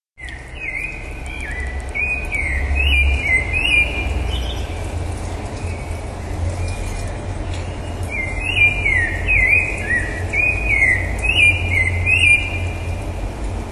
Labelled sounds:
Rufous-bellied Thrush (Turdus rufiventris)
- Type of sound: song
- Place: Montevideo, B, Departamento de Montevideo, Uruguay
- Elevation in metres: 50
- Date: 2021-09-21 05:00